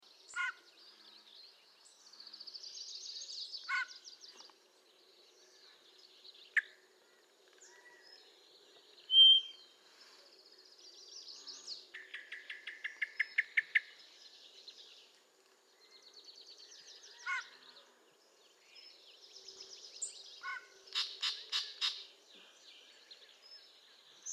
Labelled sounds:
Yellow-breasted Chat (Icteria virens)
- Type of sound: song
- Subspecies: auricollis
- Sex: male
- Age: adult
- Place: San Bernardino National Wildlife Refuge, Cochise County, Arizona, United States
- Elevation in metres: 1100
- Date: 2022-05-23 10:06
- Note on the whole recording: not seen; different from recorded before